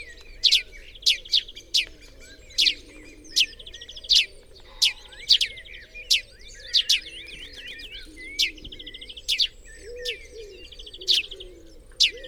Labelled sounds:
Eurasian Tree Sparrow (Passer montanus)